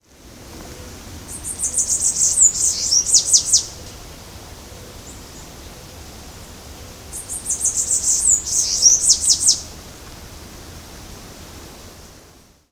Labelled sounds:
Bananaquit (Coereba flaveola)
- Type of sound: song
- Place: Botanic Garden of São Paulo, São Paulo State, Brazil
- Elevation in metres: 800
- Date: 2012-08-11 08:00